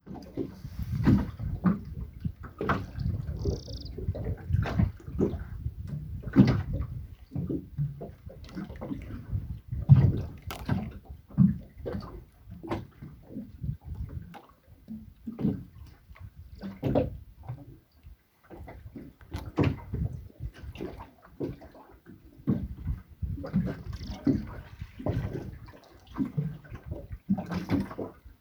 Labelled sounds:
Craveri's Murrelet (Synthliboramphus craveri)
- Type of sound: call
- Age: adult
- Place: between Isla Tiburon and Kino Bay, Mexico
- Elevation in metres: -30
- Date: 2021-12-08 10:30
- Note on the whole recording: Soft trilling noises heard twice on recording from birds sitting on water